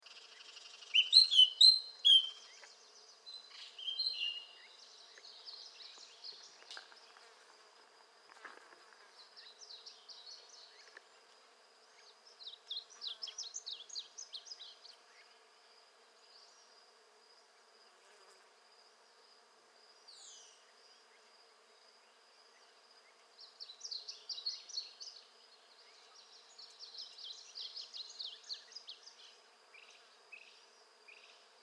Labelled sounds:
Streak-backed Oriole (Icterus pustulatus)
- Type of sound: call, song, day song
- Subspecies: microstictus
- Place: Road to Santa Rosa at km 243 on Hwy 16, Sonora, Mexico
- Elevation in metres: 800
- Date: 2019-07-30 06:37